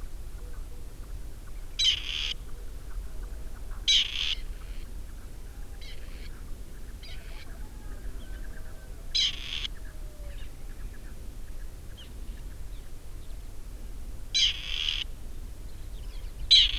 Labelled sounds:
Grey Partridge (Perdix perdix)